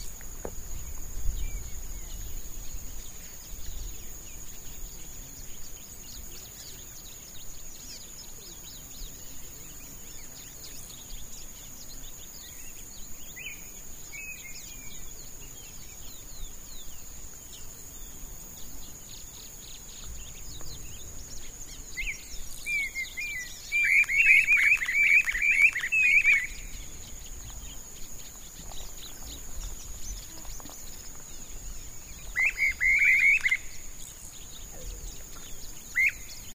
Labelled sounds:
Streamer-tailed Tyrant (Gubernetes yetapa)